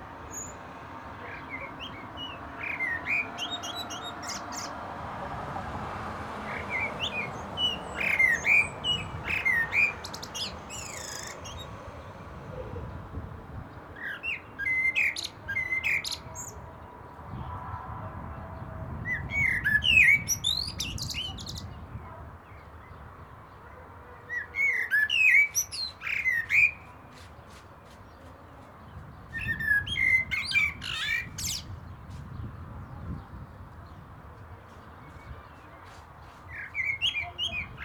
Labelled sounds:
Common Blackbird (Turdus merula)